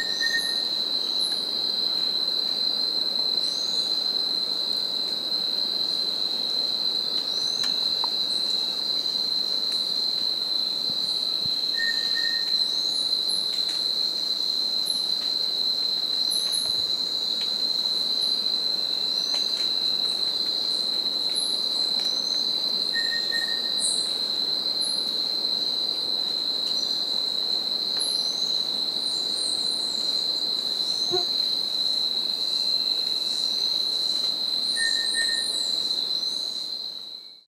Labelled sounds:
Rufous-breasted Antthrush (Formicarius rufipectus)
- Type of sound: song